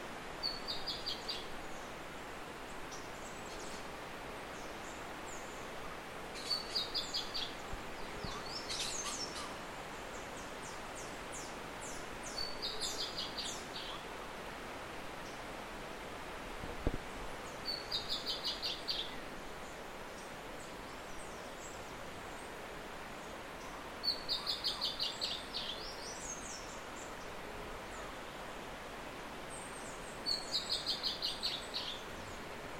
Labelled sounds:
Bertoni's Antbird (Drymophila rubricollis)
- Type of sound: song
- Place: Serra dos Órgãos National Park - RJ, Brazil
- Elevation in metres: 1200
- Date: 2017-01-18 06:50